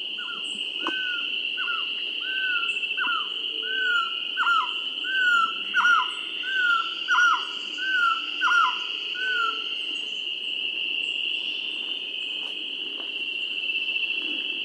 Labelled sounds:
White-tipped Quetzal (Pharomachrus fulgidus)
- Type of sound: song